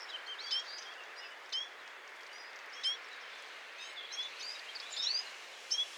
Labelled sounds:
Citril Finch (Carduelis citrinella)
- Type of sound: flight call
- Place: Le Reposoir, Haute-Savoie, Auvergne-Rhône-Alpes, France
- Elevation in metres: 1800
- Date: 2020-06-06 17:00